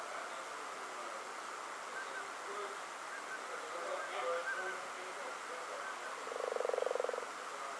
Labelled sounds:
Common Scoter (Melanitta nigra)
- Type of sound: flight call, nocturnal flight call
- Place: Bekemaheerd, Groningen, Groningen, Netherlands
- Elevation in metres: 0
- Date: 2023-03-18 00:10